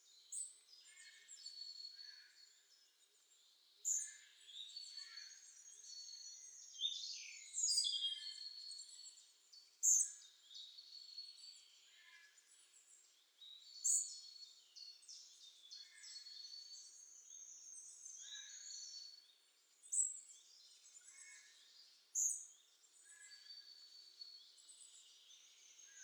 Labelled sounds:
Spotted Flycatcher (Muscicapa striata)
- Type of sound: song